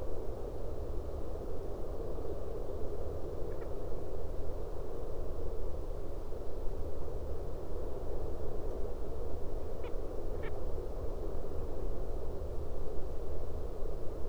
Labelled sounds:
Jack Snipe (Lymnocryptes minimus)
- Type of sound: flight call
- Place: Coddstown, Wexford, County Wexford, Ireland
- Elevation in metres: 0
- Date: 2023-12-02 06:00